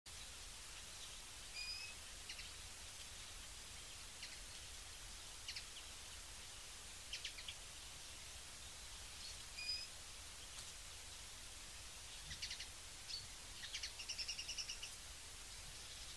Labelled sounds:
Common Linnet (Linaria cannabina)
- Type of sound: call, flight call, song
- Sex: female, male
- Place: arroyo algarbe, hinojos, huelva, andalucía, Spain
- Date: 2016-01-14
- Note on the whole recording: Parte 3 de 9. Como este arroyo posee árboles en medio de un intrincado zarzal allí los pardillos se sienten seguros para socializar, descansar y acudir por la noche a dormir. Este songscape de pardillo representa la actividad de estas aves allí a lo largo de la tarde, y a pesar de que se escuchan otras muchas especies el pardillo siempre está presente en mayor o menor medida. En general la zona es un cauce de arroyo casi seco, a penas con algunos charcos por la poca precipitación que ha habido este otoño, rodeado de todo un mosaico de ecosistemas. En parte de las orillas persiste lo que sería la vegetación natural, que serían grandes álamos, tarajales y carrizos, pero los agricultores han mondado gran parte de la estructura vegetal del cauce. Más allá se alternan pinares, restos de alcornocales, eriales, algún viñedo y cercados para ganado. El tramo en el que está hecha la grabación conserva un tipido zarzal alternado con carrizales y algunos álamos dentro de esa maraña vegetal. Además concserva algo de corriente y dado que tuvo agua en lo peor del verano estuvo actuando de bebedero